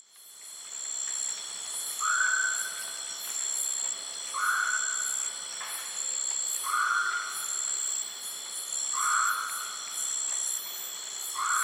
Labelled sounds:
Blyth's Frogmouth (Batrachostomus affinis)
- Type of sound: call, song
- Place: Huai Kha Khaeng Wildlife Sanctuary, Nakhon Sawan, Thailand
- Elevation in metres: 220
- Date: 2014-12-04 22:00